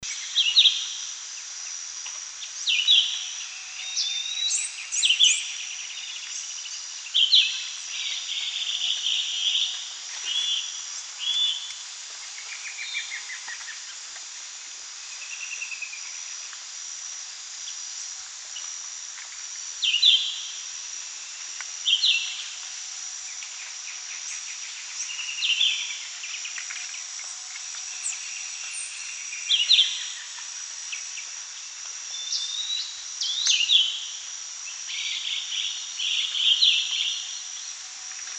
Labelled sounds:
Chivi Vireo (Vireo chivi)
- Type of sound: song
- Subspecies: vividior
- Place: Fredberg logging road, Sipaliwini, Suriname
- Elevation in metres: 90
- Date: 2019-07-27 08:31